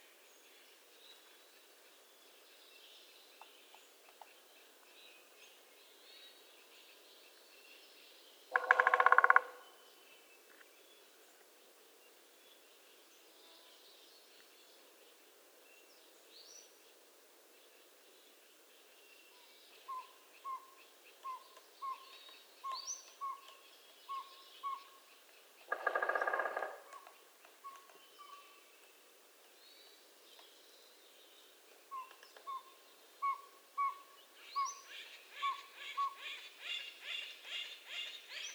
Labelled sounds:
Mountain Pygmy Owl (Glaucidium gnoma)
- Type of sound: call